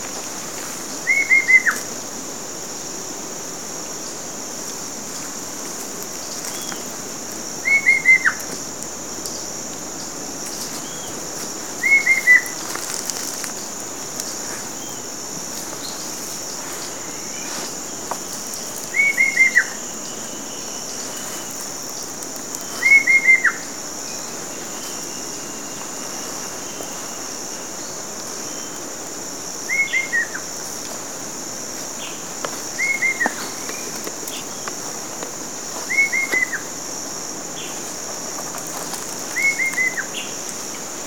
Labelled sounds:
Masked Antpitta (Hylopezus auricularis)
- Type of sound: call
- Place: Hamburgo, Riberalta, Beni, Bolivia
- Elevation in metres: 130
- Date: 2018-07-21 16:00
- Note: Same individual as that in XC435490